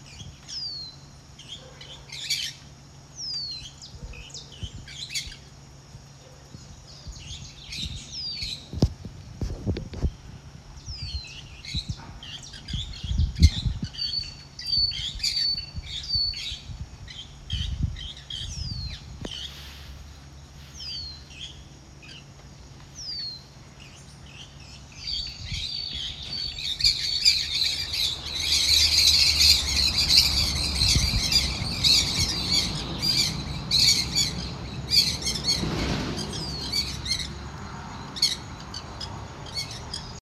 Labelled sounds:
Maroon-tailed Parakeet (Pyrrhura melanura)
- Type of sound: call